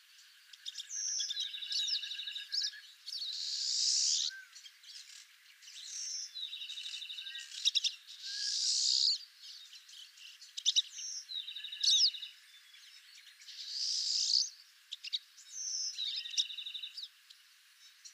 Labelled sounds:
Pine Siskin (Spinus pinus)